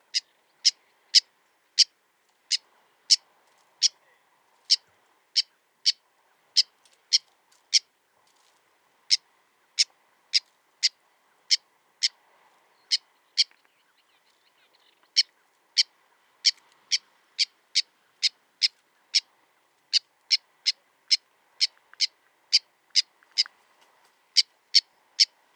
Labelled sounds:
Marmora's Warbler (Curruca sarda)
- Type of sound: call